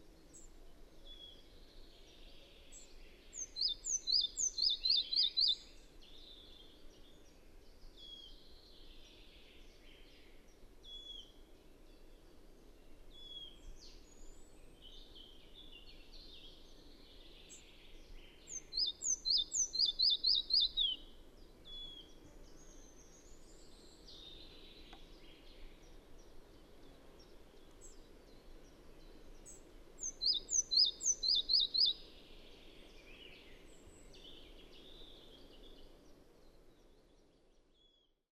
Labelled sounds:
Red-breasted Flycatcher (Ficedula parva)
- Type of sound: song